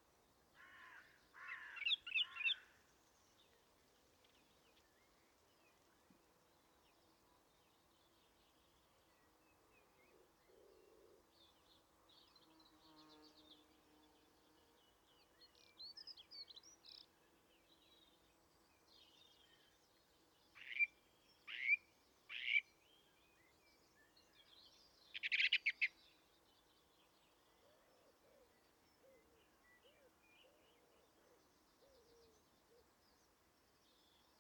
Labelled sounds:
Song Thrush (Turdus philomelos)
- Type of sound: song